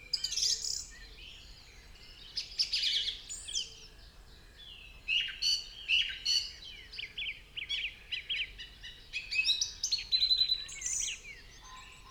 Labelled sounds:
Song Thrush (Turdus philomelos)
- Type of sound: song